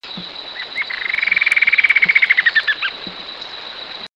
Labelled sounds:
Black-capped Antwren (Herpsilochmus atricapillus)
- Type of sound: song
- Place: Brazil Carrancas, Minas Gerais, Brazil
- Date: 2008-12-20 07:20